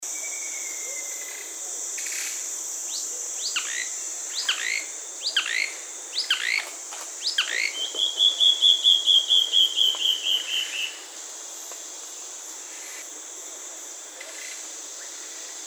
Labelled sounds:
Blue-crowned Manakin (Lepidothrix coronata)
- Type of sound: song
- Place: Yasuni NP at Parakeet Lick, Orellana, Ecuador
- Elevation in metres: 250
- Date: 2009-02-23 11:50
- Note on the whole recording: Response to playback from male perched about 3-4m in terra firme forest by parakeet lick. Client's camera shutter audible in recording